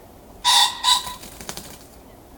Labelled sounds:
Common Pheasant (Phasianus colchicus)
- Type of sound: call, song, wing beat
- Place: Arrondissement de Mons (near Hensies), Hainaut, Wallonia, Belgium
- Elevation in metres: 20
- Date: 2022-03-09 05:15